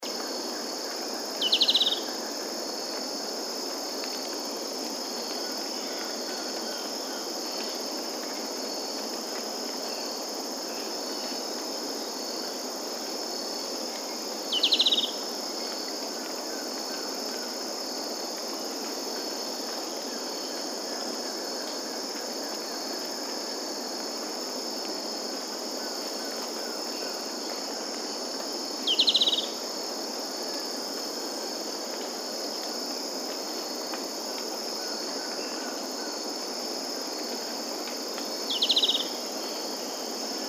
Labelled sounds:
Slender-footed Tyrannulet (Zimmerius gracilipes)
- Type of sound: song
- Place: Pousada Rio Azul, PA, Brazil
- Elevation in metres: 200
- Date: 2008-05-18 05:59
- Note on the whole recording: 2 birds present, perched in the canopy at the edge of a large clearing